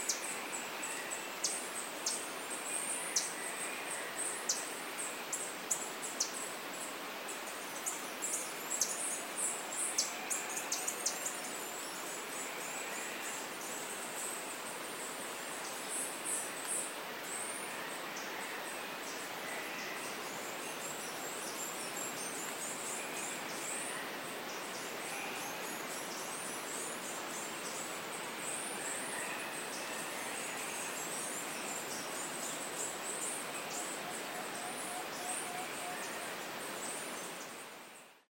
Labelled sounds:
Plain-backed Antpitta (Grallaria haplonota)
- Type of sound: song